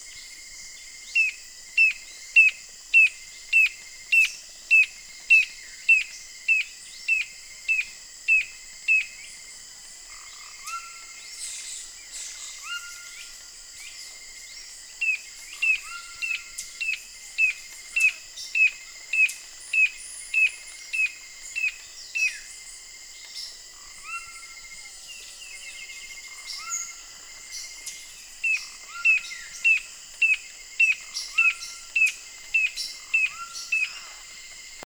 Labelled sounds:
Yellow-throated Antwren (Myrmotherula ambigua)
- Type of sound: song